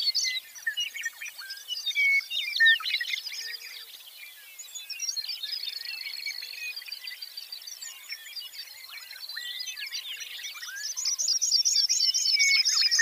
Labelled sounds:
Sprague's Pipit (Anthus spragueii)
- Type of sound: flight song